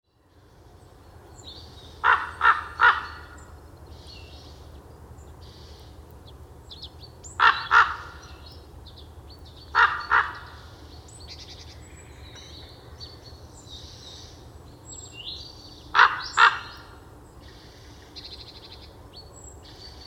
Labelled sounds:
Northern Raven (Corvus corax)
- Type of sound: call
- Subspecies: corax
- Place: Ellekrattet, Grenen, Skagen, Frederikshavn Municipality, North Denmark Region, Denmark
- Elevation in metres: 0
- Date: 2022-03-23 10:00
- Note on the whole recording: Sitting calling in treetop. Telinga, MixPre3ii, DPA4060 in a "micro-SASS" head